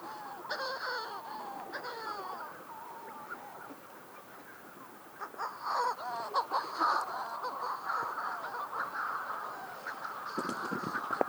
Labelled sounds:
Manx Shearwater (Puffinus puffinus)
- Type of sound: Night flight calling